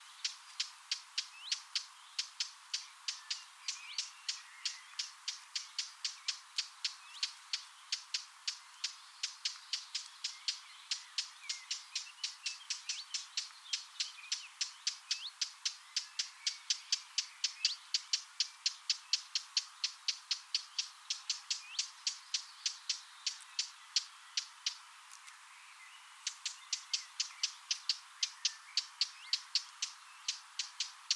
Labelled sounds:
Eurasian Blackcap (Sylvia atricapilla)
- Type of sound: alarm call
- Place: Uden - Bedaf, Netherlands
- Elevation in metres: 20
- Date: 2014-04-22 20:23